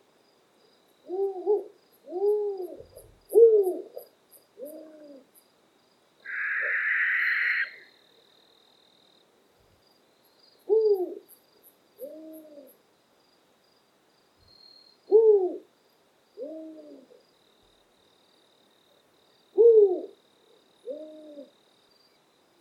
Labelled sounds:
Spotted Eagle-Owl (Bubo africanus)
- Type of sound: call